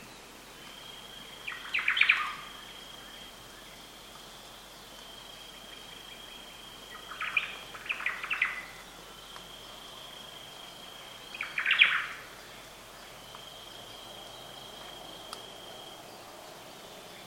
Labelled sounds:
Omao (Myadestes obscurus)
- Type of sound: alarm call, call, song
- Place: Mountain View, Hawaii County, Hawaii, United States
- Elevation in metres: 1200
- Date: 2017-08-10 05:38
- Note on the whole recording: Sony PCM-M10 internal microphones with Reinhardt windscreen